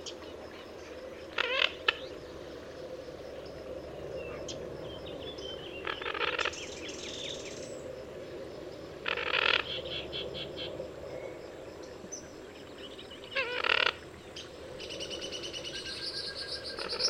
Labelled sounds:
American Coot (Fulica americana)
- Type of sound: call